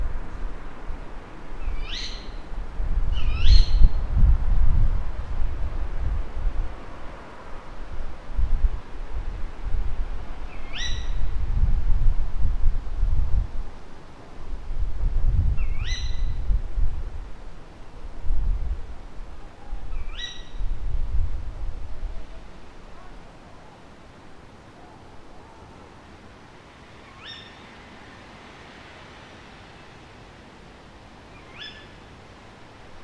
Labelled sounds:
Tawny Owl (Strix aluco)
- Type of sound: call
- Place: Great Britain (near London), Greater London, England, United Kingdom
- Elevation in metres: 70
- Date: 2020-09-09 20:30